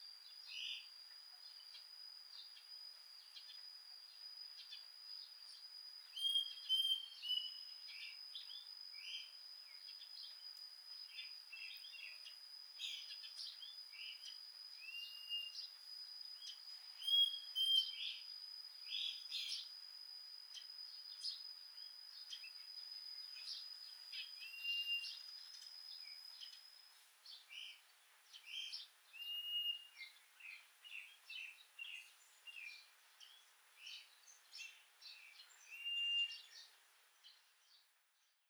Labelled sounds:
Plaintive Cuckoo (Cacomantis merulinus)
- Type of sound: song